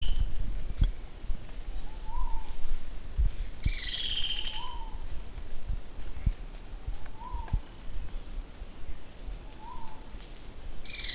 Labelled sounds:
Tuxtla Quail-Dove (Zentrygon carrikeri)
- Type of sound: song
- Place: Ruiz Cortines, Los Tuxtlas, Veracruz, Mexico
- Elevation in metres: 1100
- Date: 2012-05-22 9:30